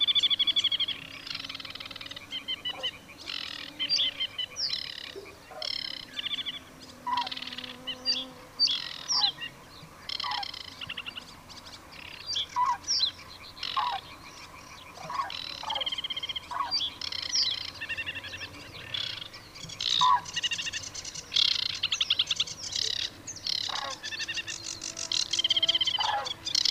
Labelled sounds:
Aquatic Warbler (Acrocephalus paludicola)
- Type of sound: song